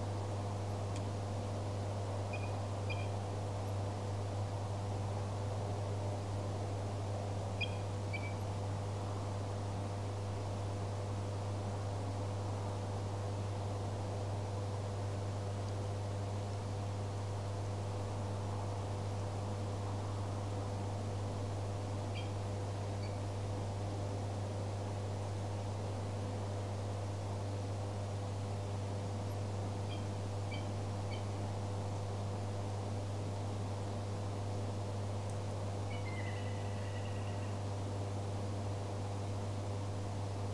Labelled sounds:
Little Grebe (Tachybaptus ruficollis)
- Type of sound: nocturnal flight call